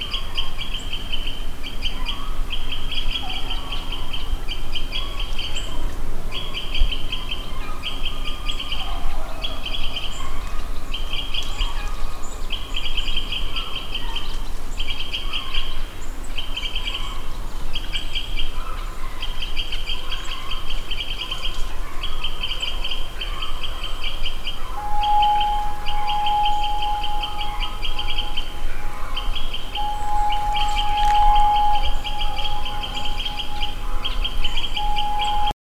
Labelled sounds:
Red Crossbill (Loxia curvirostra)
- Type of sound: call